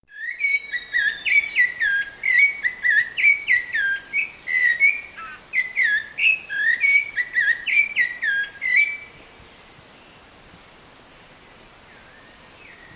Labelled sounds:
Rufous-bellied Thrush (Turdus rufiventris)
- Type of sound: song
- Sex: male
- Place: Campo Mourão, Paraná, Brazil
- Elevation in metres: 650
- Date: 2012-11-11 17:30